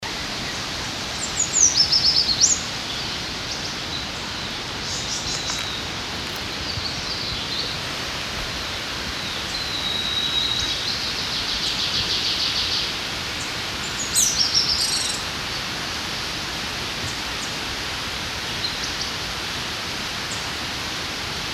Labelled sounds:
Choco Vireo (Vireo masteri)
- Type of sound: song
- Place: Pichincha: Amagusa, Mashpi, Ecuador
- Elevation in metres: 1240
- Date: 2021-04-26 06:59